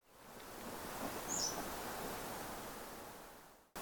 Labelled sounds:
Western Yellow Wagtail (Motacilla flava)
- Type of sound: song
- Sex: male
- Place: Norilsk, Norilsk urban okrug, Krasnoyarskiy kray, Russian Federation
- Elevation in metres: 50
- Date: 2018-06-12 11:00